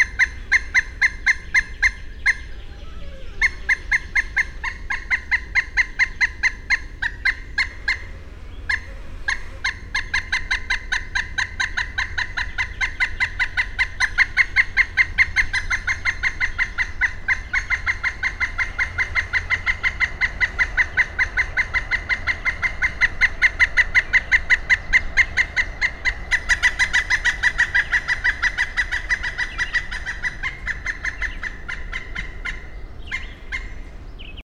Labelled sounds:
Pileated Woodpecker (Dryocopus pileatus)
- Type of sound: call